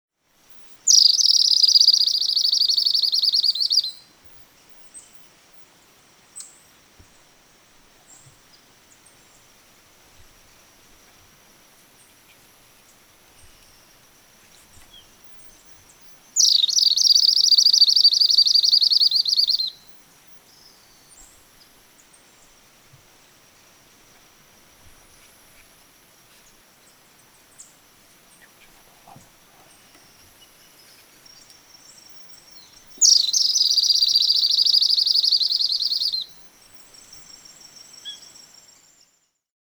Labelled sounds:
Foothill Elaenia (Myiopagis olallai)
- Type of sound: song
- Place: Wildsumaco, 5km NW Guagua Sumaco, Napo, Ecuador
- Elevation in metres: 1450
- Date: 2011-01-26 15:30
- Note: Readily responding to playback of own song, approaching very close in nearby sapling